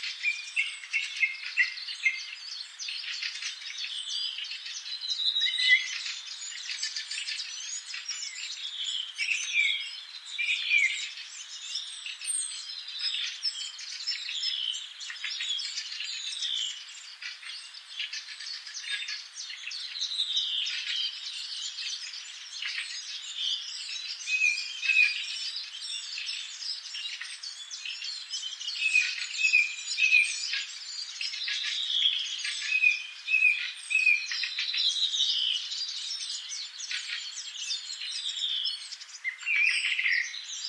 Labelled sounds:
Song Thrush (Turdus philomelos)
- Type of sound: song